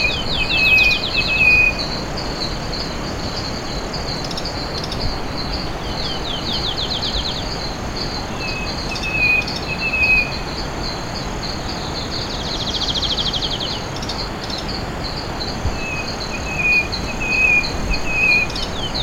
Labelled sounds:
Forest Rock Thrush (Monticola sharpei)
- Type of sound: song